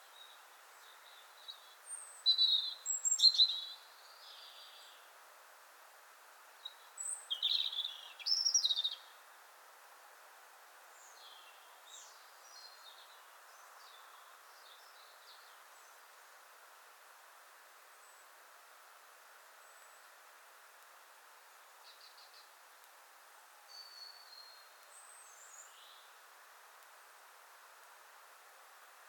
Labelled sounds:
European Robin (Erithacus rubecula)
- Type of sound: song
- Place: Estuário do Âncora, Caminha, Viana do Castelo, Portugal
- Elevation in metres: 0
- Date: 2022-02-05 13:21